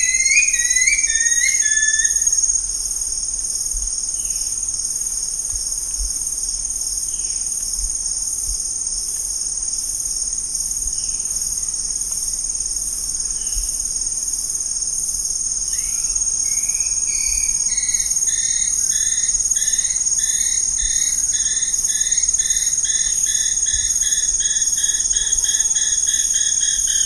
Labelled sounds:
Long-tailed Woodcreeper (Deconychura longicauda)
- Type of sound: song